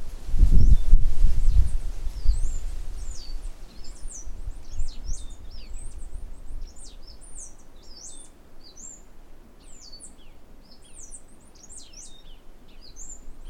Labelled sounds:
Grey-browed Brushfinch (Arremon assimilis)